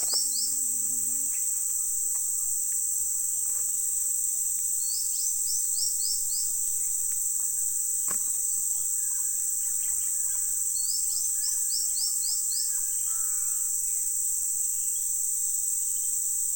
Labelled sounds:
Red-throated Sunbird (Anthreptes rhodolaemus)
- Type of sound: song